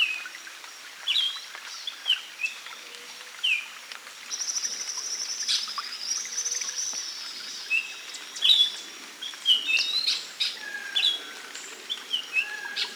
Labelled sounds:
Yellow Oriole (Icterus nigrogularis)